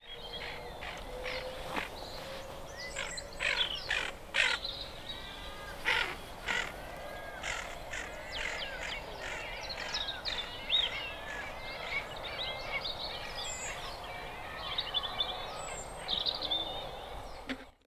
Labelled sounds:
Tufted Duck (Aythya fuligula)
- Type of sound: flight call
- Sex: female, male
- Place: King's Lynn and West Norfolk District (near Bawsey), Norfolk, England, United Kingdom
- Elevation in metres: 10
- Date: 2022-04-29 05:00